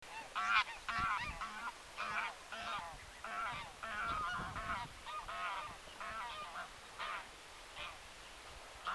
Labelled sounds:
Greylag Goose (Anser anser)
- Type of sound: alarm call
- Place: Balatonlelle, Fonyódi, Somogy County, Hungary
- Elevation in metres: 50
- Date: 2018-05-21 12:00